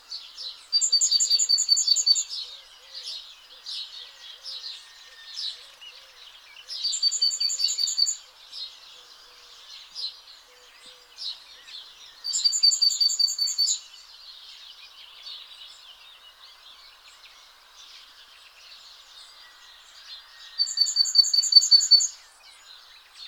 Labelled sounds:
Great Tit (Parus major)
- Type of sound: song
- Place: Couffé, Loire-Atlantique, Pays de la Loire, France
- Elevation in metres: 40
- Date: 2018-04-29 07:08